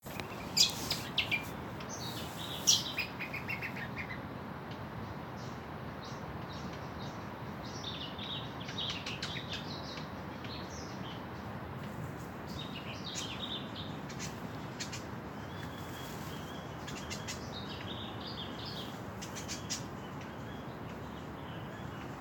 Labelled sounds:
Brown Honeyeater (Lichmera indistincta)
- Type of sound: song
- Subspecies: indistincta
- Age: adult
- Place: Nightcliff, Darwin Municipality, Northern Territory, Australia
- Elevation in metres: 10
- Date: 2021-12-29 07:58
- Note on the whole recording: singing while foraging in mangroves